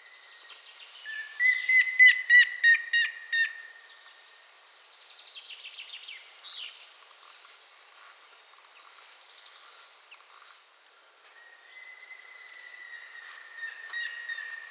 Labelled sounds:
Grey-headed Woodpecker (Picus canus)
- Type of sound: song